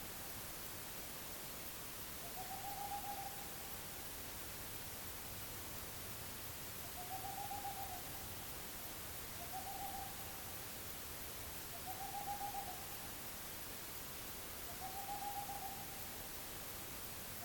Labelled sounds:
Boreal Owl (Aegolius funereus)